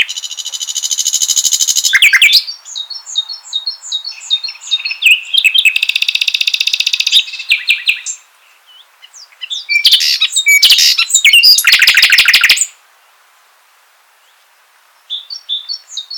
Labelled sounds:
Common Nightingale (Luscinia megarhynchos)
- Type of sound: song